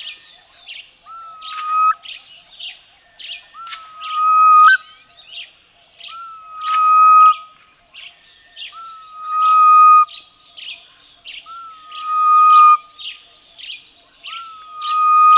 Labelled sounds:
Grey-headed Bushshrike (Malaconotus blanchoti)
- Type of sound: song